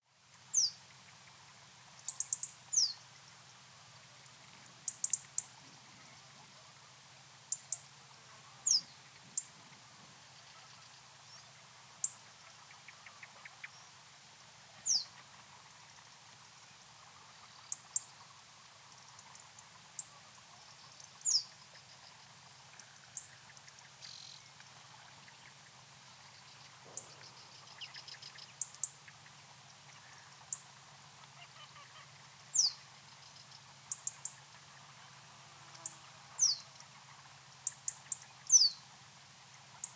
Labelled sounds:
Common Reed Bunting (Emberiza schoeniclus)
- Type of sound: call
- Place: Göksu deltası, Silifke, Mersin, Turkey
- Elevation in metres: 0
- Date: 2020-12-20 15:45
- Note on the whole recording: High-pass filtered (1250Hz, 6dB). d-100 + em172 clippy